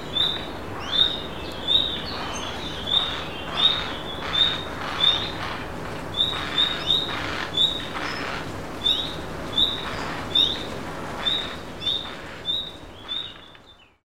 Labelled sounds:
Eurasian Jay (Garrulus glandarius)
- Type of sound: call